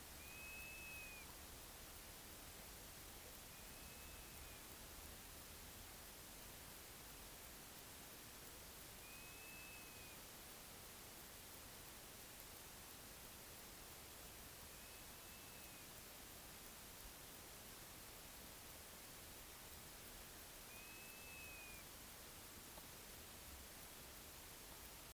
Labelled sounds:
Eurasian Whimbrel (Numenius phaeopus)